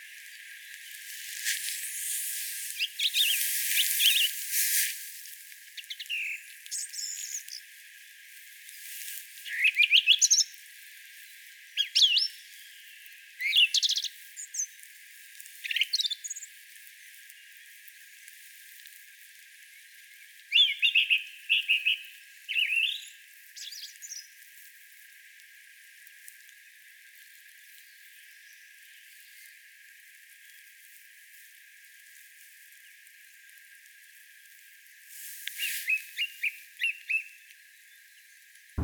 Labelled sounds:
Song Thrush (Turdus philomelos)
- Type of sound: song